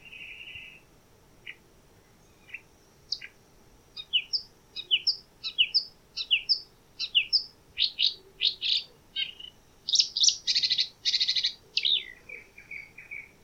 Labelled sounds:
Marsh Warbler (Acrocephalus palustris)
- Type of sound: song